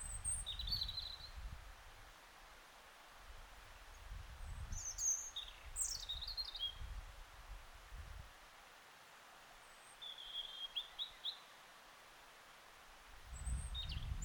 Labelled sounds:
European Robin (Erithacus rubecula)
- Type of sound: song